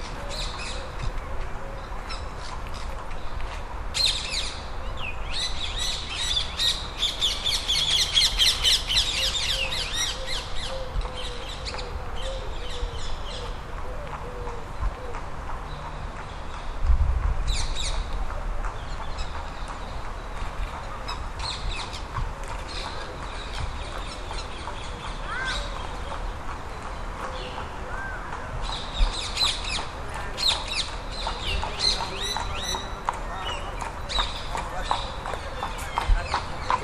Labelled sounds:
Rose-ringed Parakeet (Psittacula krameri)
- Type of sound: call